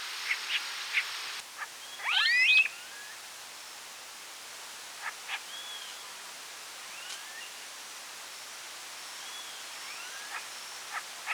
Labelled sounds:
Smooth-billed Ani (Crotophaga ani)